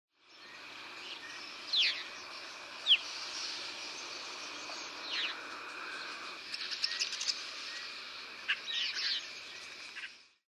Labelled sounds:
South African Cliff Swallow (Petrochelidon spilodera)
- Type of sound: call
- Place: Wakkerstroom area, Kwazulu-Natal, South Africa
- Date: 2014-11-05 16:00